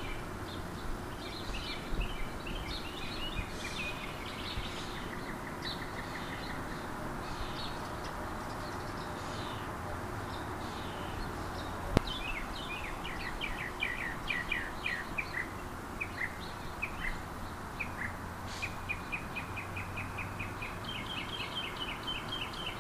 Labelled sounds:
Northern Mockingbird (Mimus polyglottos)
- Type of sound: song